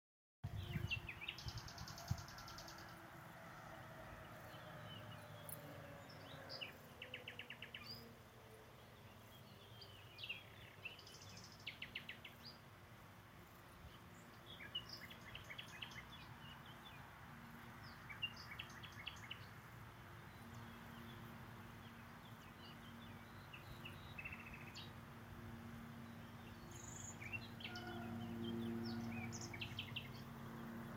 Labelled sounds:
Common Nightingale (Luscinia megarhynchos)
- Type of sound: song
- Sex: male
- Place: S.R.71 Bibbiena Al Nc. 32 (near Bibbiena), Provincia di Arezzo, Toscana, Italy
- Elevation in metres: 320
- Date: 2020-07-08 16:00